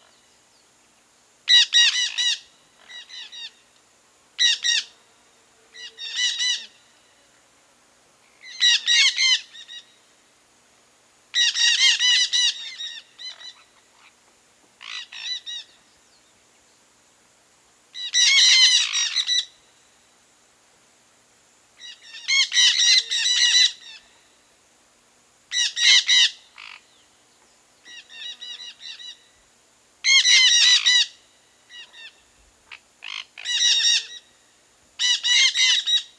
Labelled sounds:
Jandaya Parakeet (Aratinga jandaya)